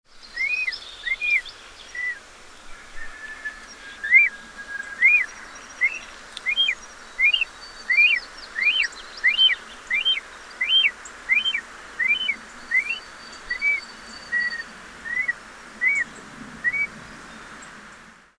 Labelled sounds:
Black Stork (Ciconia nigra)
- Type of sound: flight call, song
- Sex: male
- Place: Gmina Leoncin (near Leoncin), nowodworski, mazowieckie, Poland
- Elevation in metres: 70
- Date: 2015-04-15 14:30
- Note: Fresh pair - probably male giving this call (with bented neck and head 15 degre up) attracting in the flight to land on showing feeding place (water canal)